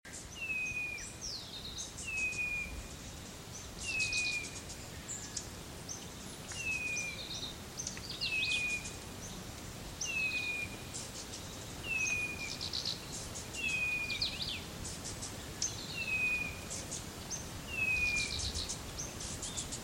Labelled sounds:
Slaty-capped Shrike-Vireo (Vireolanius leucotis)
- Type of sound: song
- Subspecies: leucotis
- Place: Rio Grande, Sierra de Imataca, Bolívar, Venezuela
- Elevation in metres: 290
- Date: 1984-04-19